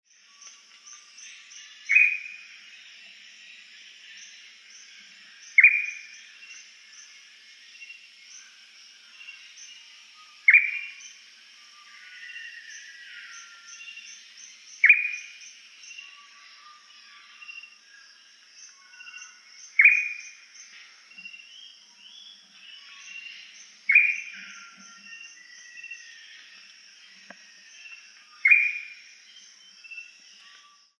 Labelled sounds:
Black-faced Antthrush (Formicarius analis)
- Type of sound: call
- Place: Tipishca Lodge, Madre de Dios, Peru
- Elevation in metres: 220
- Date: 2013-02-21 06:11